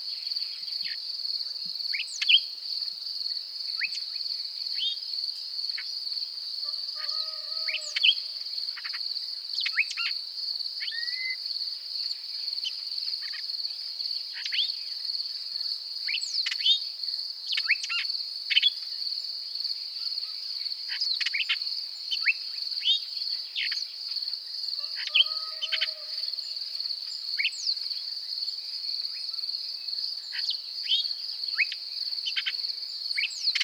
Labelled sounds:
Hooded Oriole (Icterus cucullatus)
- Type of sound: dawn song